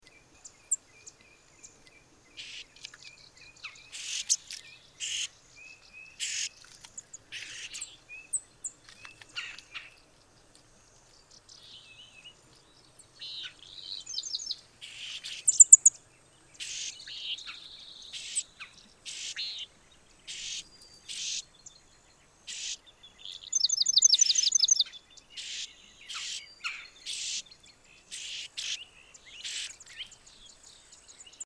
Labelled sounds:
Bachman's Sparrow (Peucaea aestivalis)
- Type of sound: call, song
- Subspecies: aestivalis
- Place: Three Lakes WMA, Prairie Lakes Unit, Osceola Co., Florida, United States
- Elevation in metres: 20
- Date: 2012-05-20 20:00